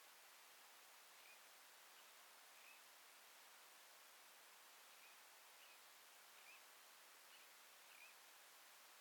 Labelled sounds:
Sandwich Tern (Thalasseus sandvicensis)
- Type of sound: nocturnal flight call
- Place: Headington, Oxford, United Kingdom
- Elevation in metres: 90
- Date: 2021-03-30 00:30